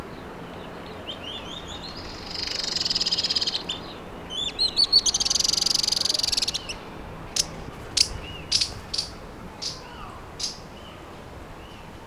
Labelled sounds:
Dark-bellied Cinclodes (Cinclodes patagonicus)
- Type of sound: call, song
- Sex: male
- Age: adult
- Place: Jardín Botánico Nacional, Viña del Mar, Chile
- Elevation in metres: 70
- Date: 2023-01-05 09:00